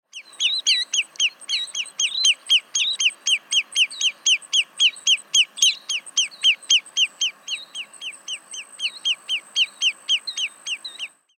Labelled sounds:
Greater Yellowlegs (Tringa melanoleuca)
- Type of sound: alarm call
- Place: Plum Island, Newbury, Essex County, Massachusetts, United States
- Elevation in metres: 15
- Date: 2018-07-23 10:00